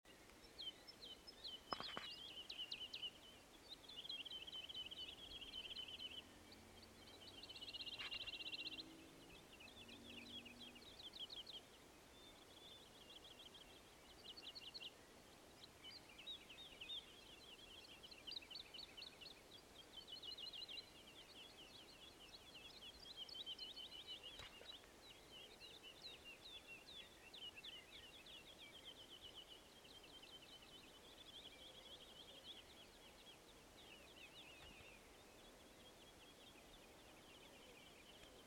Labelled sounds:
Woodlark (Lullula arborea)
- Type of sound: song
- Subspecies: arborea
- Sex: male
- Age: adult
- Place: Merishausen, Schaffhausen, Schaffhausen, Switzerland
- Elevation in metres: 800
- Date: 2020-04-13 07:00
- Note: Two males performing song flight and chasing each other